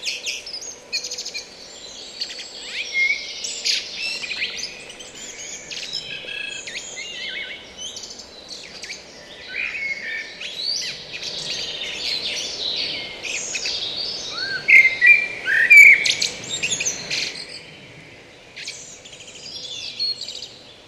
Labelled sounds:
Common Blackbird (Turdus merula)